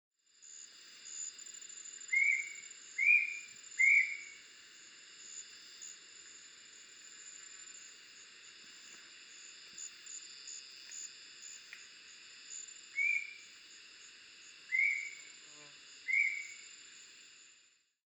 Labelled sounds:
White-fronted Manakin (Lepidothrix serena)
- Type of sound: song
- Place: Brownsberg, Brokopondo, Suriname
- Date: 2014-03-18 11:00